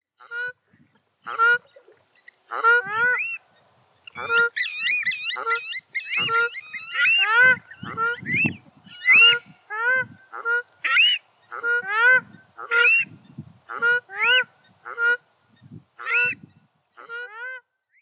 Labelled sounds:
South African Shelduck (Tadorna cana)
- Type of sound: call
- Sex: male
- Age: juvenile
- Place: City of Matlosana (near Klerksdorp), Southern DC, North West, South Africa
- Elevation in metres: 1400
- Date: 2021-09-26 15:30
- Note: One can hear the adults honking. There are three young birds on the water making the "tweep, tweep" call